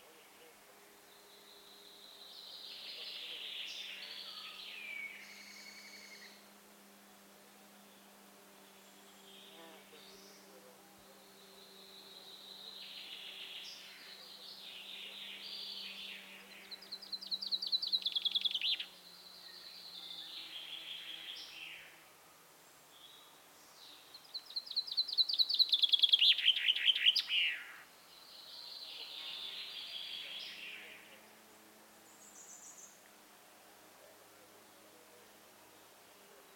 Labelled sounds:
Common Chaffinch (Fringilla coelebs)
- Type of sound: song